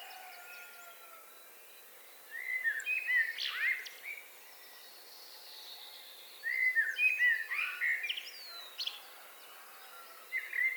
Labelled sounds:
Common Blackbird (Turdus merula)